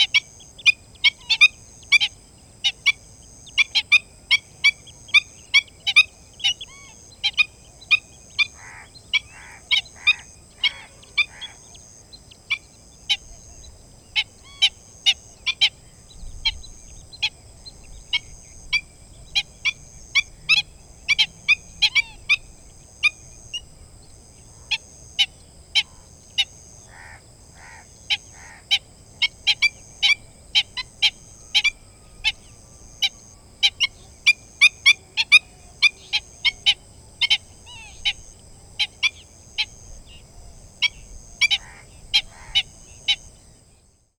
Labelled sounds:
Black-winged Stilt (Himantopus himantopus)
- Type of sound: alarm call